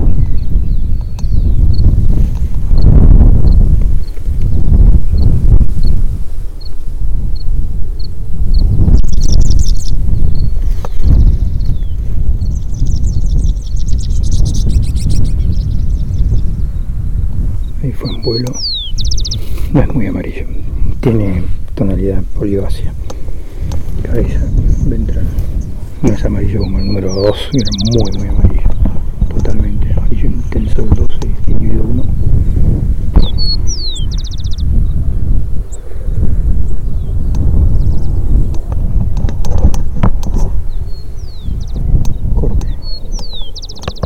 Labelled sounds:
Greater Yellow Finch (Sicalis auriventris)
- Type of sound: song